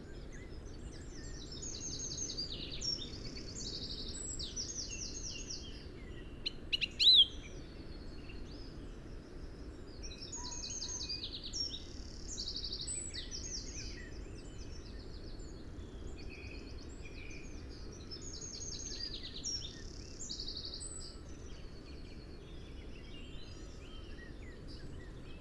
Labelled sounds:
Song Thrush (Turdus philomelos)
- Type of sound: song